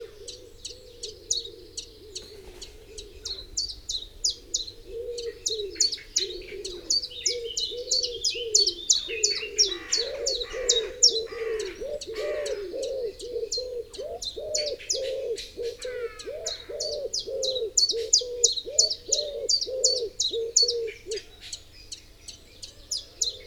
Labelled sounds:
Common Chiffchaff (Phylloscopus collybita)
- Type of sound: song
- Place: Ryedale District (near Helperthorpe), North Yorkshire, England, United Kingdom
- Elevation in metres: 80
- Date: 2016-06-09 05:05